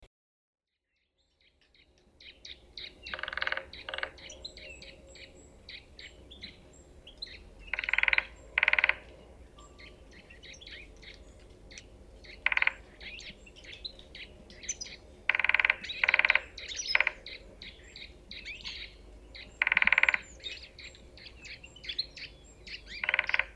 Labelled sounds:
Lesser Spotted Woodpecker (Dryobates minor)
- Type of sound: drumming
- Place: Rotlia Stange, County of Hedmark, Norway
- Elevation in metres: 150
- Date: 2013-10-13 14:00